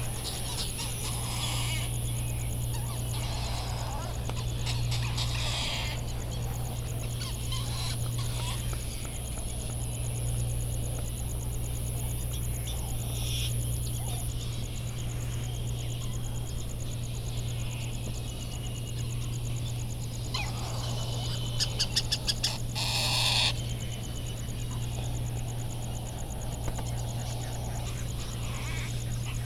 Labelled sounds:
Bonin Petrel (Pterodroma hypoleuca)